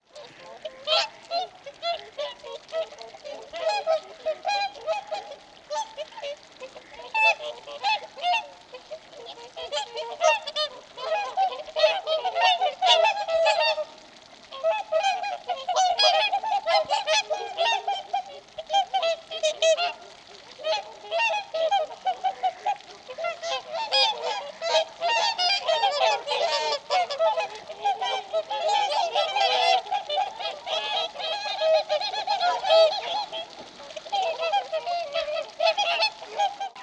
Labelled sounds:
Whooper Swan (Cygnus cygnus)
- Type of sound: call
- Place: Degernäs, Umeå, Västerbottens län, Sweden
- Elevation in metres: 10
- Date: 2019-04-17 12:00